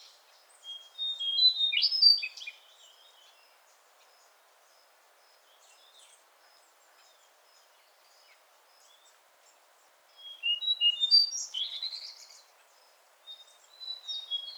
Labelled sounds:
Lesser Shortwing (Brachypteryx leucophris)
- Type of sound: song